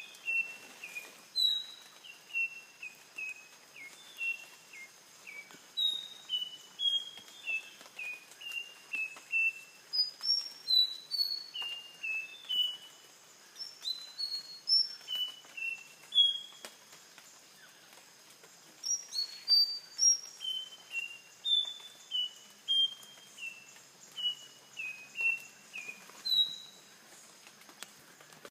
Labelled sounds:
Northern Nightingale-Wren (Microcerculus philomela)
- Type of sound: song